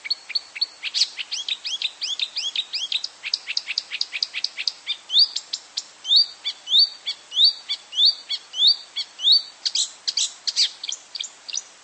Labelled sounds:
Marsh Warbler (Acrocephalus palustris)
- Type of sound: song